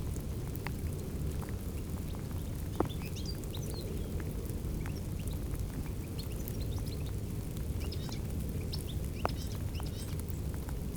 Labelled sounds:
European Goldfinch (Carduelis carduelis)
- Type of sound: call